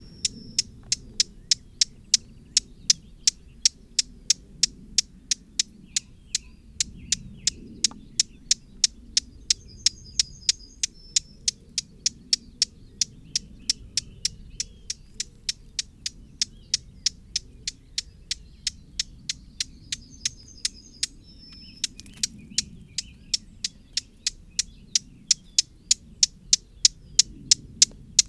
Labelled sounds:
Lesser Whitethroat (Curruca curruca)
- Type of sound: call
- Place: Ryedale District (near West Lutton), North Yorkshire, England, United Kingdom
- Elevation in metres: 100
- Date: 2016-06-14 06:45
- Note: Lesser whitethroat calls ... not filtered ... parabolic ... background noise